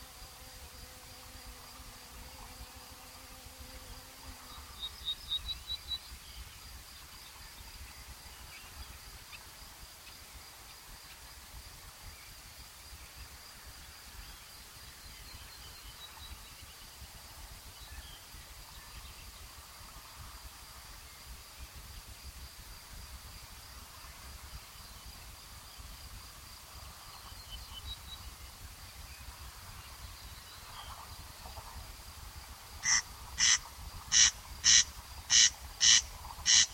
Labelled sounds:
Corn Crake (Crex crex)
- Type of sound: song